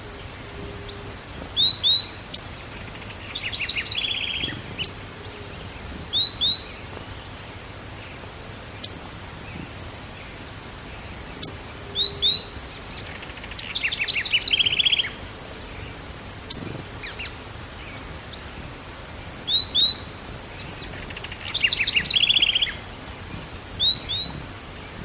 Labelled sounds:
Purple-throated Euphonia (Euphonia chlorotica)
- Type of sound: call